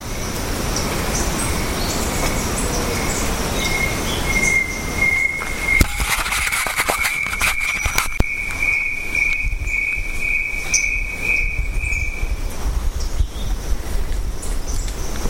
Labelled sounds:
Little Tinamou (Crypturellus soui)
- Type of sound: song
- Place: Timbaúba, Pernambuco, Brazil
- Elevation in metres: 440
- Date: 2012-03-30 10:52